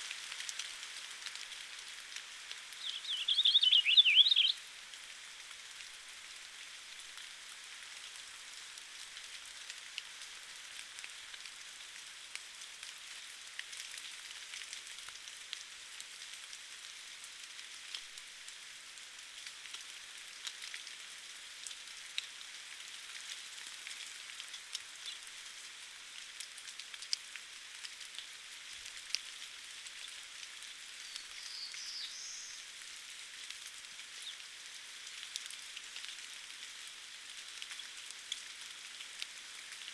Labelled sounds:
Purple Finch (Haemorhous purpureus)
- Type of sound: song